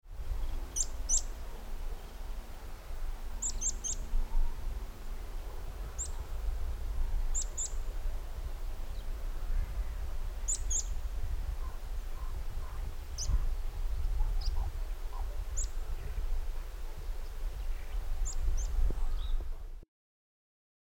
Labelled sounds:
Meadow Pipit (Anthus pratensis)
- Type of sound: flight call
- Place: Gmina Dzierzgowo (near Brzozowo-Czary), mławski, mazowieckie, Poland
- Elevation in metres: 140
- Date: 2017-10-16 09:00